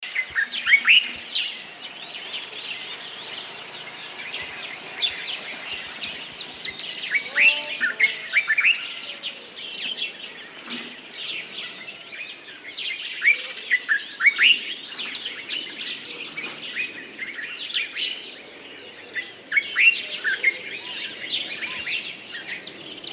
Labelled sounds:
Dark-capped Bulbul (Pycnonotus tricolor)
- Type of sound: call, song
- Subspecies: tricolor
- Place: Entebbe, West Mengo District, Uganda
- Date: 2010-06-16 6:50
- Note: more than one bird; GPS-location not exact